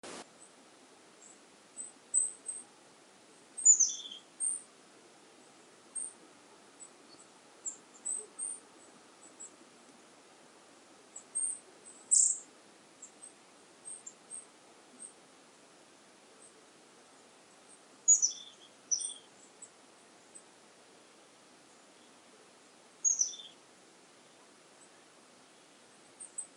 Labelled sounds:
European Crested Tit (Lophophanes cristatus)
- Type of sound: call
- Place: Siebentischwald, Augsburg, Bavarian Swabia, Bavaria, Germany
- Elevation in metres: 500
- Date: 2017-11-07 12:30